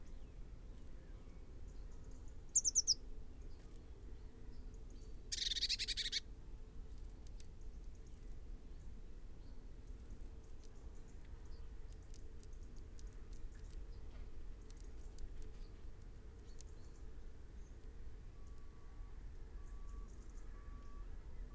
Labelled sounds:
Eurasian Blue Tit (Cyanistes caeruleus)
- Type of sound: call
- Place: Ryedale District (near Helperthorpe), North Yorkshire, England, United Kingdom
- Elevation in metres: 80
- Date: 2017-01-07 08:27
- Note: Blue tit call ... not filtered ... parabolic ... background noise ... bird foraging